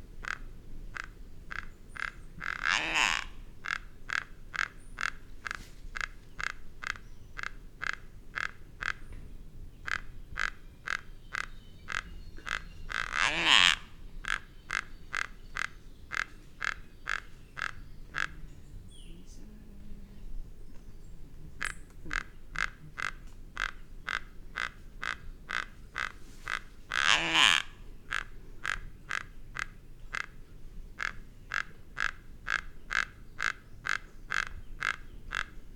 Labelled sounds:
Horned Guan (Oreophasis derbianus)